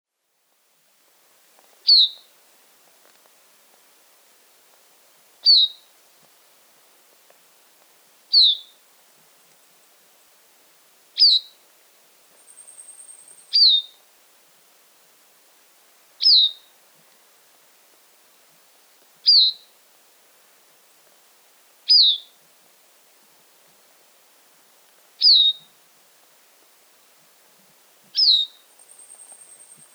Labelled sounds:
Bicknell's Thrush (Catharus bicknelli)
- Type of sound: call
- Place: Parc national de la Gaspésie (secteur du Mont Logan), La Haute-Gaspésie, Québec, Canada
- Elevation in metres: 900
- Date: 2018-06-25 10:20
- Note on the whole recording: Same individual featured in XC467704, another individual can be heard singing nearby. Habitat: stunted coniferous forest, mature coniferous forest